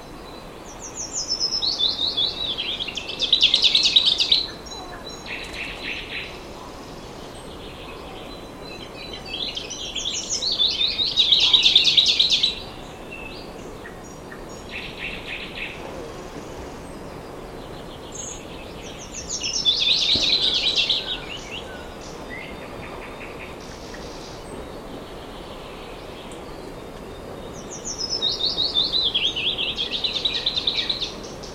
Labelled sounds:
Lesser Whitethroat (Curruca curruca)
- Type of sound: song